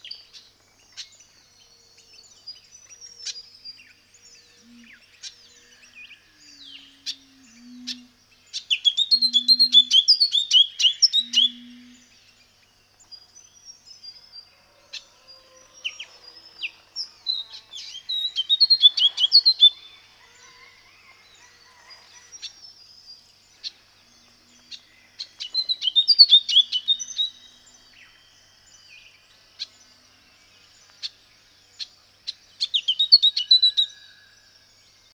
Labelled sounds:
Grey Fantail (Rhipidura albiscapa)
- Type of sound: call, song
- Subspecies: bulgeri
- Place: Parc les Grandes Fougeres, France
- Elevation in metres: 440
- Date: 2015-12-18 06:15
- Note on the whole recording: calls and songs from a pair of birds flitting around just above eye level at the edge of tall but disturbed forest